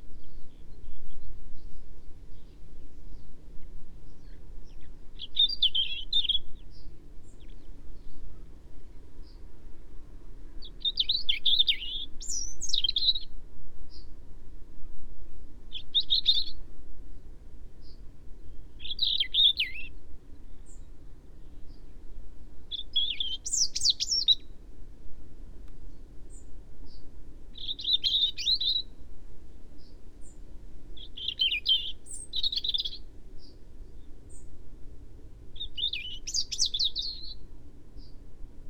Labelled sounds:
European Robin (Erithacus rubecula)
- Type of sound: song